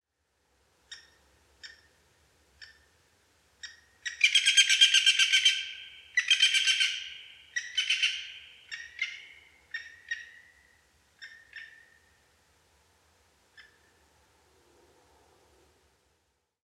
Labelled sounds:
Grey-headed Woodpecker (Picus canus)
- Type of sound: flight call
- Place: Sönnerstgrundet, Umeå, Västerbottens län, Sweden
- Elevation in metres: 0
- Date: 2023-10-27 07:00